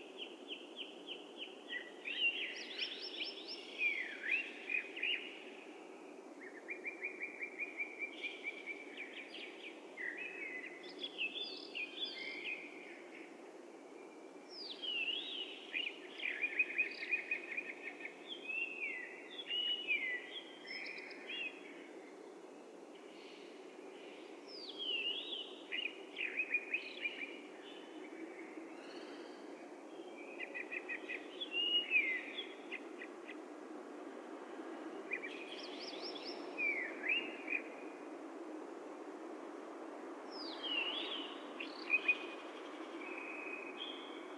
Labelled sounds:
Chinese Blackbird (Turdus mandarinus)
- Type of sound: dawn song